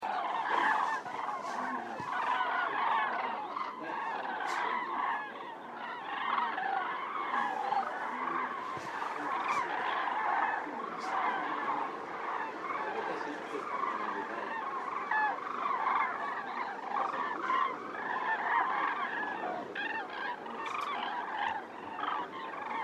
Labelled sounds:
Common Crane (Grus grus)
- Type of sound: flight call
- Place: Genoa (near Genova), Città Metropolitana di Genova, Liguria, Italy
- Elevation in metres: 140
- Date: 2021-02-27 23:30